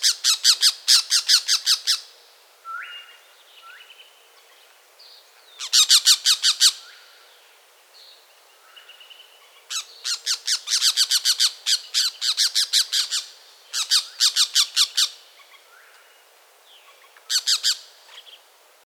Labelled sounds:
Grey-cheeked Parakeet (Brotogeris pyrrhoptera)
- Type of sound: call